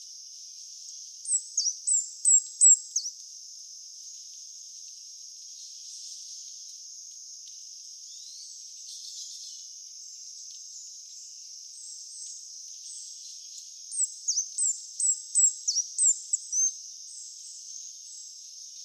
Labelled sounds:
Red-keeled Flowerpecker (Dicaeum australe)
- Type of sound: song
- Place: Tabunan Forest, Cebu, Central Visayas, Philippines
- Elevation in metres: 500
- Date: 2016-05-15 07:00